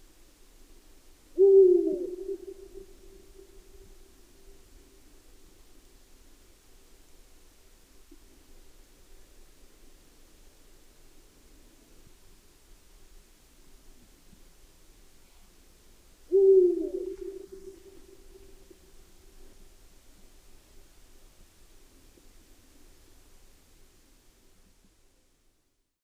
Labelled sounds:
Eurasian Eagle-Owl (Bubo bubo)
- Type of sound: song